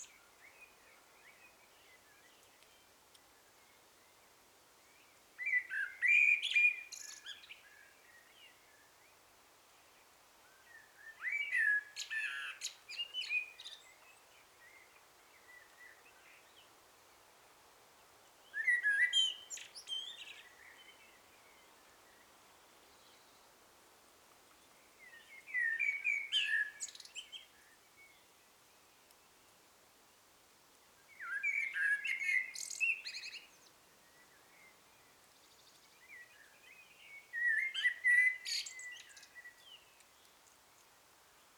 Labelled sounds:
Common Blackbird (Turdus merula)
- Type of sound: song